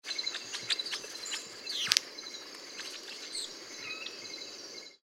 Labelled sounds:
White-crested Helmetshrike (Prionops plumatus)